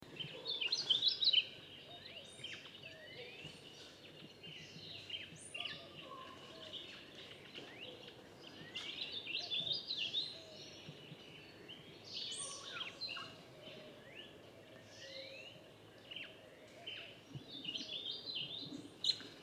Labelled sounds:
Warbling Vireo (Vireo gilvus)
- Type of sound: song
- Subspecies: brewsteri
- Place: Reserva Ecológica Sierra de San Juan--La Noria, Nayarit, Mexico
- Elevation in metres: 1300
- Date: 2019-04-26 07:48
- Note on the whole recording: subspecies assumes that this is a local breeder, not a singing winterer or migrant